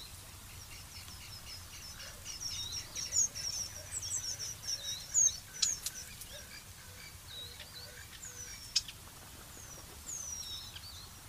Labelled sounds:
African Reed Warbler (Acrocephalus baeticatus)